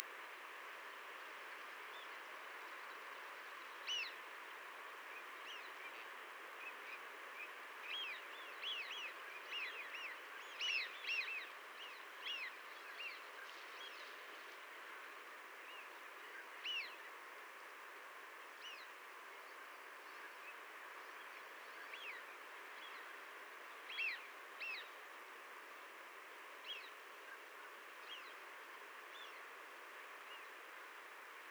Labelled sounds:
Eurasian Wigeon (Mareca penelope)
- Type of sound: call, Ocean
- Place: Tacumshin Lake (East End), County Wexford, Ireland
- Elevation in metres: 0
- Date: 2024-03-16 05:30